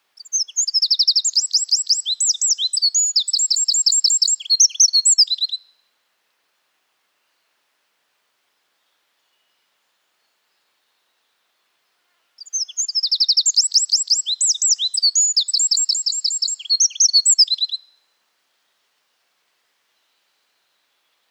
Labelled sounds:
Eurasian Wren (Troglodytes troglodytes)
- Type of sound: song